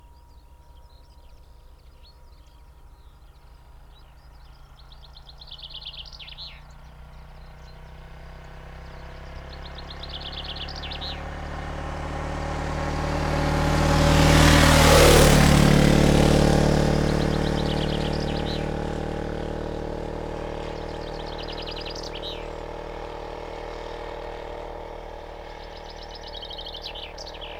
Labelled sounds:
Common Chaffinch (Fringilla coelebs)
- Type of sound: call, song
- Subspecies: coelebs
- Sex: male
- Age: adult
- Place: Ryedale District (near Weaverthorpe), North Yorkshire, England, United Kingdom
- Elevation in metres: 90
- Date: 2021-04-24 08:15
- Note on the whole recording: Chaffinch song ... call ... dpa 4060s clipped to twigs to Zoom H5 ... not edited ... background noise ... extended unattended recording ... and a passing m'bike